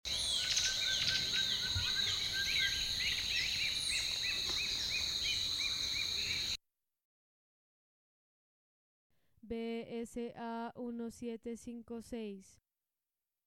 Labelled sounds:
Wing-barred Piprites (Piprites chloris)
- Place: PNN Chiribiquete, mesay Alto, Colombia
- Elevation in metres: 350
- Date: 2000-01-01